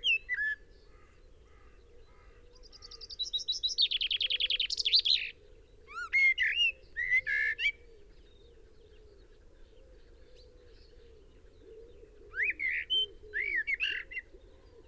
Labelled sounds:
Common Blackbird (Turdus merula)
- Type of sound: song